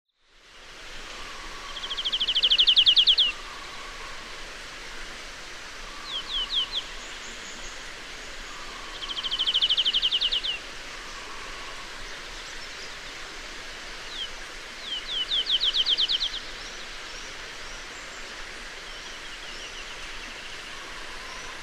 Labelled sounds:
Rand's Warbler (Randia pseudozosterops)
- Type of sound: song
- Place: Andasibe-Mantadia National Park, Toamasina, Madagascar
- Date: 2012-10-26 08:00